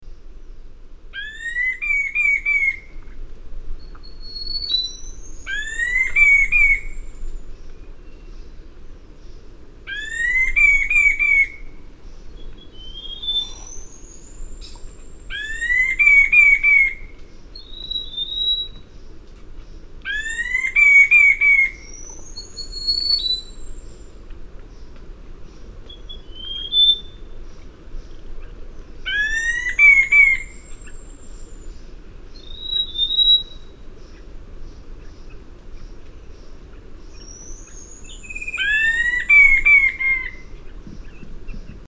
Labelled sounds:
Red-tailed Laughingthrush (Trochalopteron milnei)
- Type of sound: song
- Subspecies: sharpei
- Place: Ngoc Laj pass on road to Tam Ky, Kon Tum province, Vietnam
- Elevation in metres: 1560
- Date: 2017-02-13 13:26
- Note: Two birds in presence, only one vocalizing. Just 350m W of the pass, and N of the road, immediately adjacent to a natural pool with frogs that looks like a picknick site